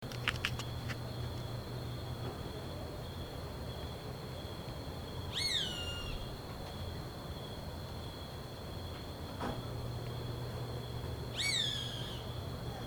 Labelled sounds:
Roadside Hawk (Rupornis magnirostris)
- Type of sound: song
- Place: Sabaneta, Antioquia, Colombia
- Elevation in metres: 1700
- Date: 2013-12-07 17:40
- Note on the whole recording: Bird perched in a branch of Tabebuia chrysantha